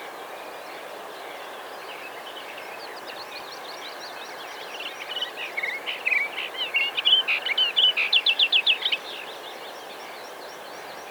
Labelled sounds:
Booted Warbler (Iduna caligata)
- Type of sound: song